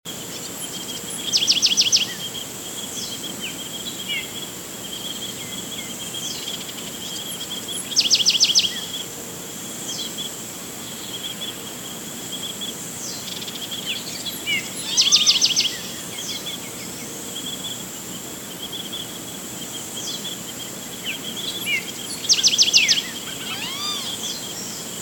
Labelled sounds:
House Wren (Troglodytes aedon)
- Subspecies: aedon
- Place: Isla de Tierra Bomba, Colombia
- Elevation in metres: 100
- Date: 1996-01-08